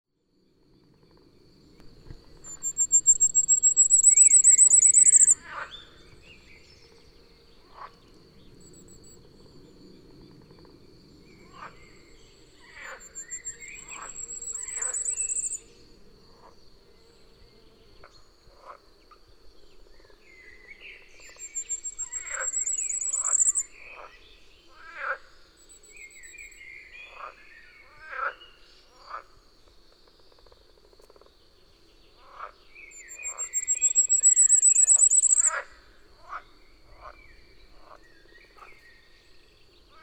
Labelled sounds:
Common Firecrest (Regulus ignicapilla)
- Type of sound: call, song
- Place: Montegrino Valtravaglia, Varese, Lombardia, Italy
- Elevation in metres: 500
- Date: 2015-05-11 19:00